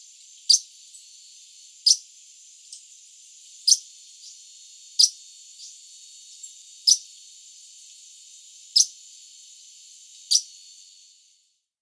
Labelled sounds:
Yellow-lored Tody-Flycatcher (Todirostrum poliocephalum)
- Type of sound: call
- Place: Reserva Ecológica de Guapi Açu (REGUA), RJ, Brazil
- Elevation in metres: 30
- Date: 2015-10-23 08:30